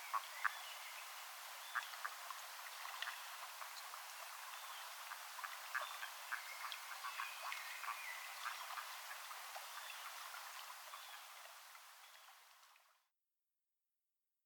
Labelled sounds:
Red-throated Loon (Gavia stellata)
- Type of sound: flight call